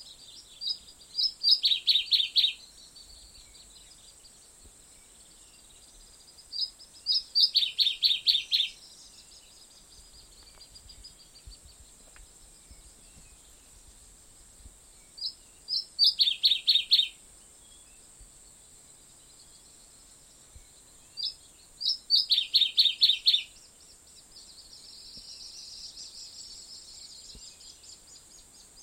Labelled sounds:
Barratt's Warbler (Bradypterus barratti)